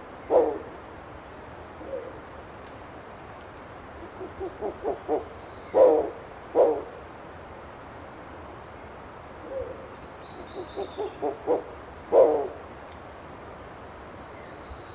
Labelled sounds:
Rufous-banded Owl (Strix albitarsis)
- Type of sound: song